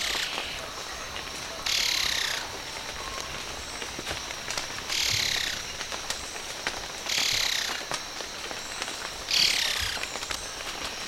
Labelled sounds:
Common Scale-backed Antbird (Willisornis poecilinotus)